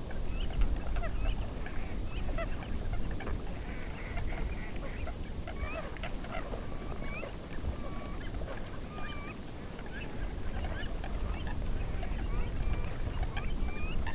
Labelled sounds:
American Coot (Fulica americana)
- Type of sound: call